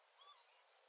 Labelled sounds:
Northern Lapwing (Vanellus vanellus)
- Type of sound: call
- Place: Cadalen, Tarn, Occitanie, France
- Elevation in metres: 200
- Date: 2019-03-10 08:15